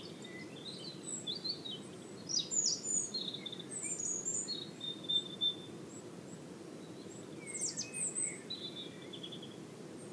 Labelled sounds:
European Robin (Erithacus rubecula)